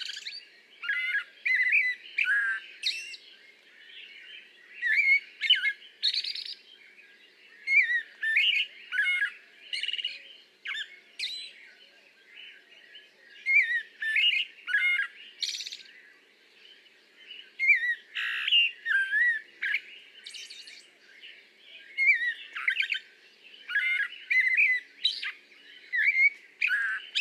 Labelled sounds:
Rufous-backed Thrush (Turdus rufopalliatus)
- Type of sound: song